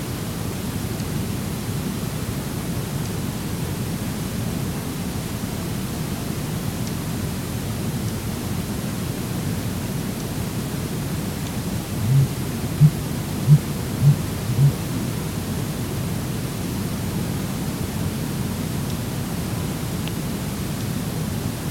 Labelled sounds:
Sooty Grouse (Dendragapus fuliginosus)
- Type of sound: song